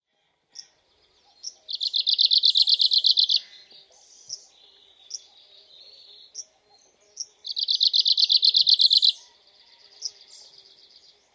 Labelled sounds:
Arctic Warbler (Phylloscopus borealis)
- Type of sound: song
- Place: Muraviovka Park, Russian Federation
- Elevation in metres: 120
- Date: 2016-05-22 07:06